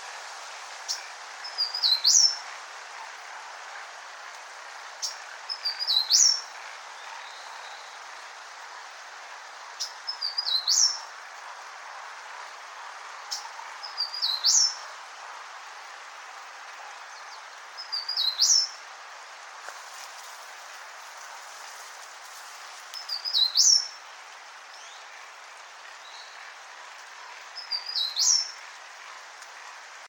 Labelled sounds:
Isthmian Wren (Cantorchilus elutus)
- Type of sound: song